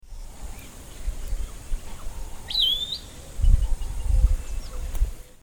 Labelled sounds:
Yellow-throated Longclaw (Macronyx croceus)
- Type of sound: call
- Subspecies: croceus
- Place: Réserve de la Rusizi, Burundi
- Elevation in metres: 770
- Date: 2011-01-30 10:00